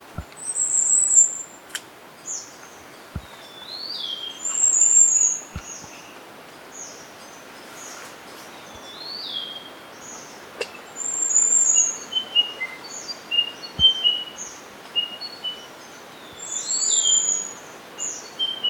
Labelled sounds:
Sunda Warbler (Phylloscopus grammiceps)
- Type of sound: song
- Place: Mount Kerinci, West Sumatra, Sumatra, Indonesia
- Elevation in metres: 2000
- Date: 2009-08-28